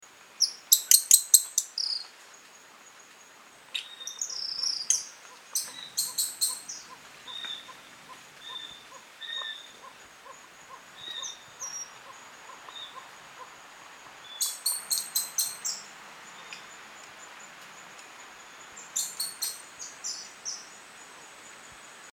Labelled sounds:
Red-capped Manakin (Ceratopipra mentalis)
- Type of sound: call
- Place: Nusagandi, Panama
- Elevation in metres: 360
- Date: 2016-12-18